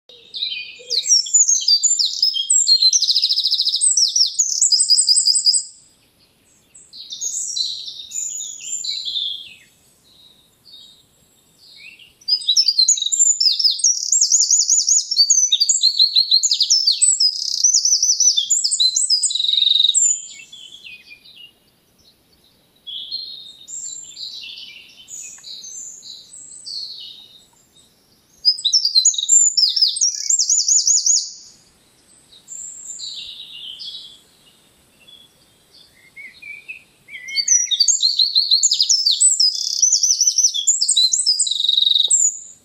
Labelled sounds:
Eurasian Wren (Troglodytes troglodytes)
- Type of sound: song
- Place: Oder-Spree (near Storkow (Mark)), Brandenburg, Germany
- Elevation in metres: 50
- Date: 2015-07-09 04:40